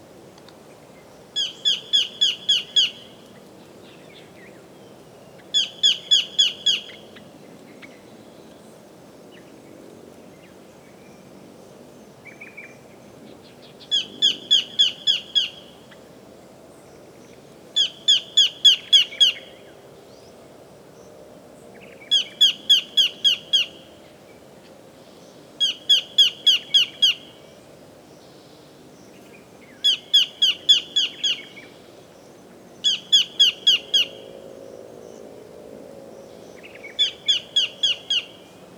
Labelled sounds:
Collared Kingfisher (Todiramphus chloris)
- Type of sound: call